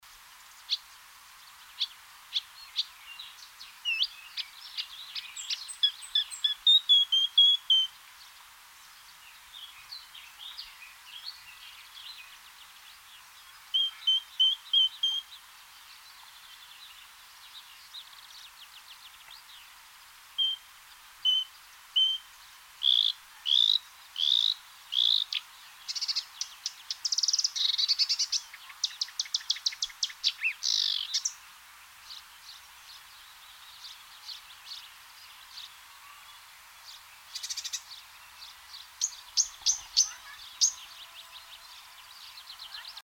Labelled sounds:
Marsh Warbler (Acrocephalus palustris)
- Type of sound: song
- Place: Gemeinde Walchsee (near Walchsee), Kufstein, Tirol, Austria
- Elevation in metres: 650
- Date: 2017-06-16 10:00
- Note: Same bird in XC375815, XC375816 and XC375818. Editing: High-pass filter, cutoff frequency 1kHz, some amplification. Equipment: Olympus WS-822 digital recorder with Audio-technica ATR 6550 shotgun